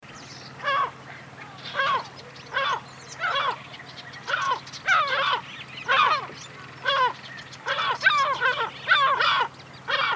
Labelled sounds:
Yellow-legged Gull (Larus michahellis)
- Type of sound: flight call
- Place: Lesbos (near Skala Eresou), North Aegean Region, Decentralized Administration of the Aegean, Greece
- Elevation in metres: 0
- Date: 2007-05-07 15:50
- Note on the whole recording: Recorded with Sound Devices 702 and Senhessier ME67 shotgun mic. Sound level normalized to -3dB. Very low frequency (boat noise) attenuated